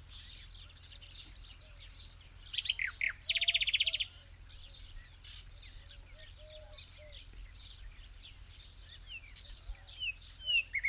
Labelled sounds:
Common Nightingale (Luscinia megarhynchos)
- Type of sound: song